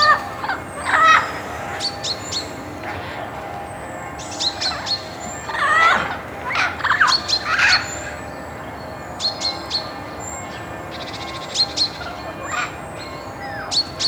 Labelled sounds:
Yellow-headed Amazon (Amazona oratrix)
- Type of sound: call